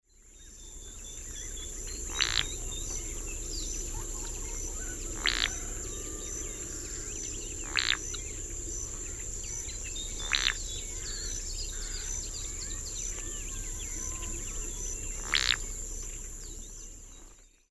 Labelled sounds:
Croaking Ground Dove (Columbina cruziana)
- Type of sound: song
- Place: Manabí: La Segua marsh (Chone lakes), Ecuador
- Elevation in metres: 20